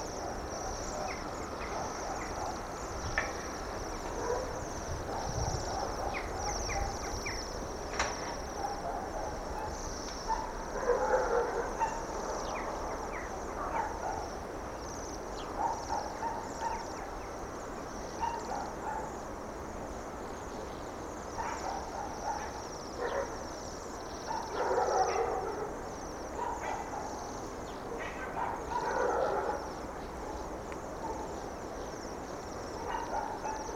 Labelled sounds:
Bohemian Waxwing (Bombycilla garrulus)